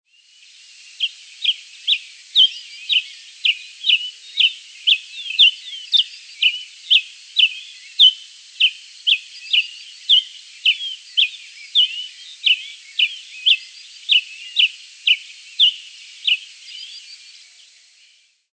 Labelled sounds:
White-lined Tanager (Tachyphonus rufus)
- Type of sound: song
- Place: Puerto Gonzalez, Itati-Los Libres, Corrientes, Argentina
- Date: 1999-11-20